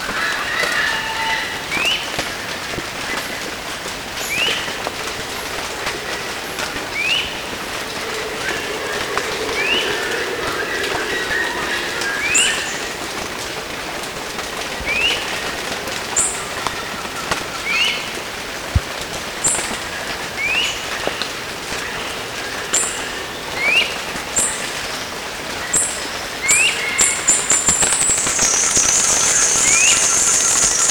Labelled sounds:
Double-banded Greytail (Xenerpestes minlosi)